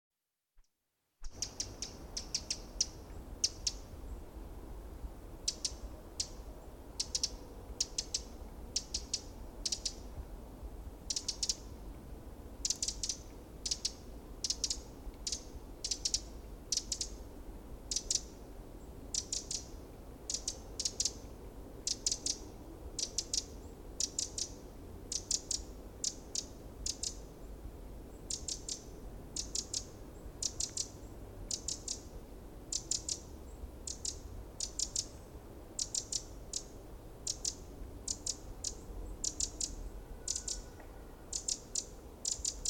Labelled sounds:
Eurasian Wren (Troglodytes troglodytes)
- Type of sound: alarm call
- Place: Gmina Oborniki Śląskie (near Oborniki Śląskie), Trzebnica County, Lower Silesian Voivodeship, Poland
- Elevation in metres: 150
- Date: 2021-11-27 13:30
- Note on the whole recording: Nagranie niemodyfikowane. Ptak przez chwilę obserwował nagrywającego z odległości ok. 1 m z zarośli (paprocie i trawy w okolicy wyrębu w lesie) na wysokości do 0,8 m. Następnie odleciał na odległość ok. 5-6 m i zaczął wydawać głos alarmowy z wysokości do 1 m. Ptak mało płochliwy, w dobrej kondycji. Pogoda: słonecznie, bez wiatru